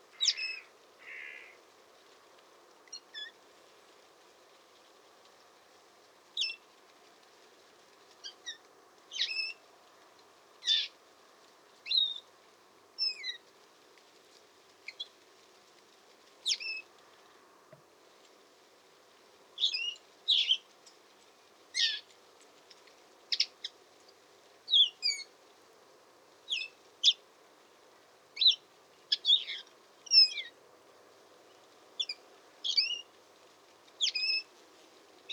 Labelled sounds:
Common Linnet (Linaria cannabina)